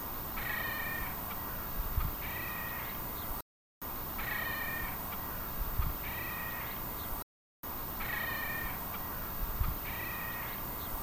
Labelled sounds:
Great Crested Grebe (Podiceps cristatus)
- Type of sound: call
- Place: Emsland (near Geeste), Lower Saxony, Germany
- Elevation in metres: 20
- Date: 2023-03-18 15:37